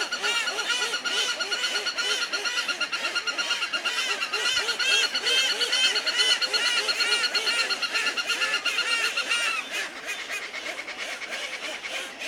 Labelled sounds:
Westland Petrel (Procellaria westlandica)